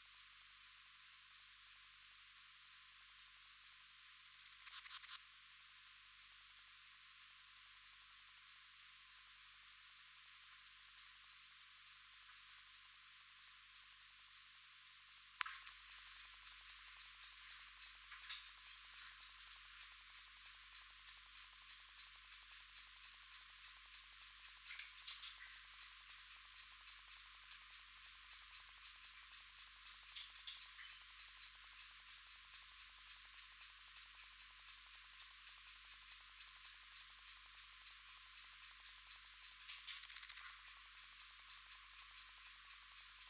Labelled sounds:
Uromenus maroccanus
- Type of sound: calling song